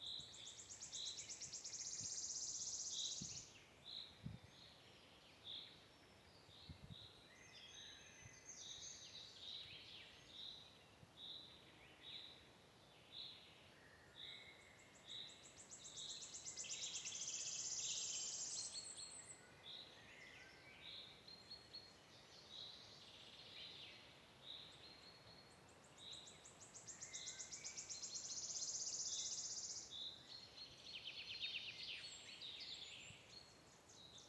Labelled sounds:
Wood Warbler (Phylloscopus sibilatrix)
- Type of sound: song